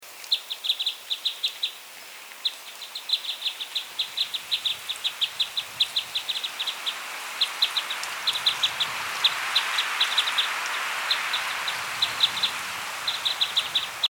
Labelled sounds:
Red Crossbill (Loxia curvirostra)
- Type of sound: flight call
- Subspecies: balearica
- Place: Gorg Blau, Mallorca, Spain
- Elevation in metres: 750
- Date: 2019-08-09